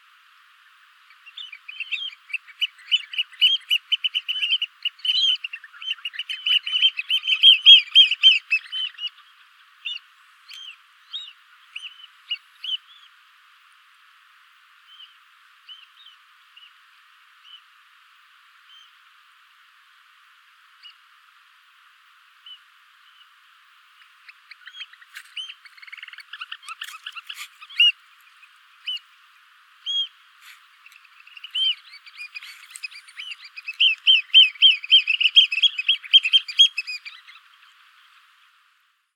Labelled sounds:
Eurasian Oystercatcher (Haematopus ostralegus)
- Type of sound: call